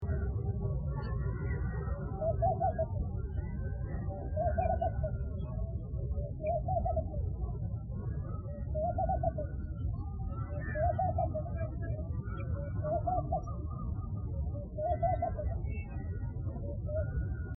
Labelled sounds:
Laughing Dove (Spilopelia senegalensis)
- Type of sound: call
- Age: adult
- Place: Metro Eco Park, Ravet, Pimpri-Chinchwad, Pune District, Maharashtra, India
- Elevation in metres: 600
- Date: 2023-03-27 07:53
- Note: Being an urban area, mild background sounds can be heard